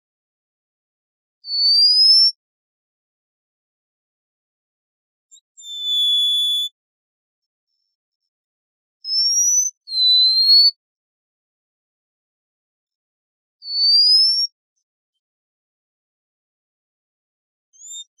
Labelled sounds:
Short-clawed Lark (Certhilauda chuana)
- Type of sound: song
- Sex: male
- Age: adult
- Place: Ranaka, Ngwaketse West, Southern District, Botswana
- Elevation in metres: 1100
- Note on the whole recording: this is part of a reference series of cleaned and compiled characteristic vocalizations of SCL (therefore without date or exact location, but all from Botswana) used in preparation of Robert’s VII (there is 6 more CD's to upload with original recordings)